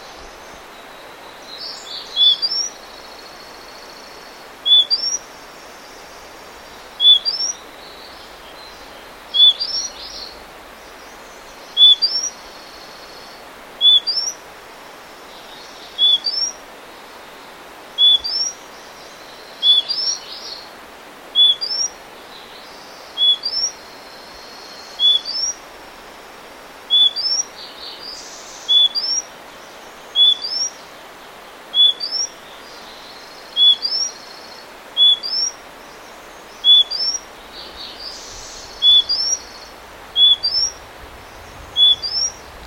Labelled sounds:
Large-billed Leaf Warbler (Phylloscopus magnirostris)
- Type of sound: call
- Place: Longcanggou, Yingjing, Sichuan, China
- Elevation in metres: 1800
- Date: 2015-06-09 16:30